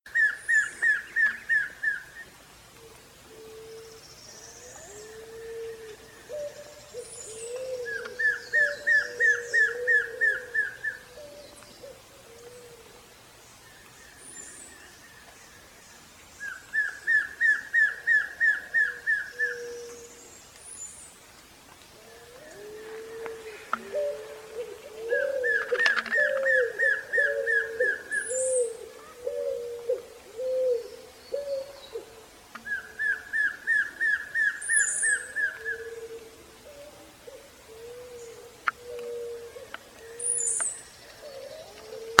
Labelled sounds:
White-bearded Antshrike (Biatas nigropectus)
- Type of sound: call
- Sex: male
- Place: Rio do Sul, Santa Catarina, Brazil
- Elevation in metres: 650
- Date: 2019-05-26 08:00